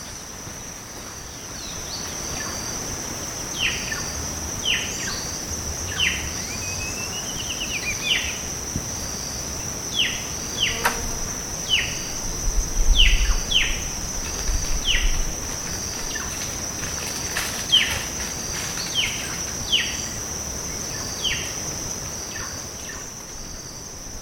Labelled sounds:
Plush-crested Jay (Cyanocorax chrysops)
- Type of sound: call
- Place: Pilcomayo, Formosa, Argentina
- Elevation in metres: 80
- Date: 2018-04-18 11:00